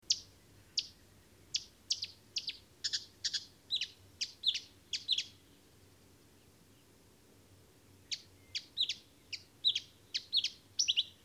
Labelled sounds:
Marsh Warbler (Acrocephalus palustris)
- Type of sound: song
- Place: Leina, Sandsöya, Möre og Romsdal, Norway
- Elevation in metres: 7
- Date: 2013-06-16 02:02